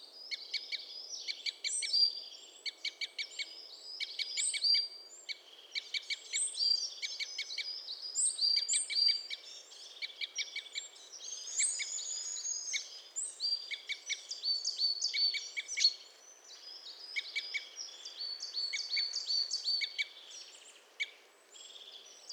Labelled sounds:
Red Crossbill (Loxia curvirostra)